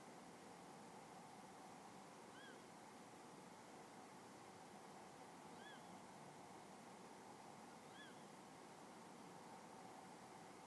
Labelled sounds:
Tawny Owl (Strix aluco)
- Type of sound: flight call
- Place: Coulaines, Sarthe, Pays de la Loire, France
- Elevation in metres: 50
- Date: 2020-07-08 03:30